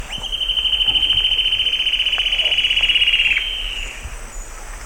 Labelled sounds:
White-browed Antbird (Myrmoborus leucophrys)
- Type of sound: song
- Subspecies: angustirostris
- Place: Bolivar, Rio Cuyuni Bridge (Km. 19), Venezuela
- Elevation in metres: 130
- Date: 1994-07-14
- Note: Responding to playback. Another tape in background